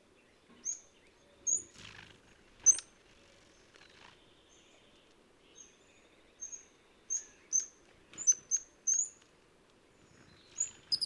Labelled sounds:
Blue-throated Mountaingem (Lampornis clemenciae)